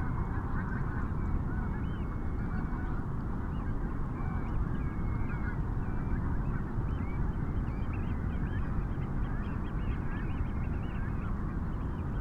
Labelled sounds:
Pink-footed Goose (Anser brachyrhynchus)